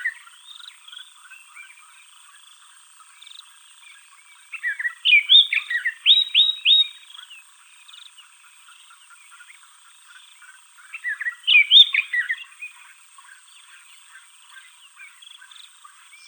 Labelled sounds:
White-throated Robin-Chat (Cossypha humeralis)
- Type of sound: song